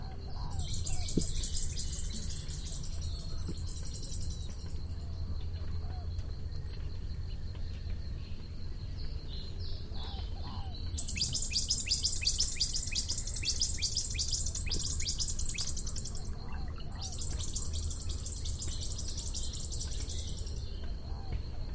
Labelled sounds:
Black-chested Sparrow (Peucaea humeralis)
- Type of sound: song
- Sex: male
- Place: Zona arqueológica de Xochicalco, Morelos, Mexico
- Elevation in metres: 1300
- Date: 2016-07-03 08:30
- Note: WILDTRONICS MONO AMPLIFIED TASCAM DR05 I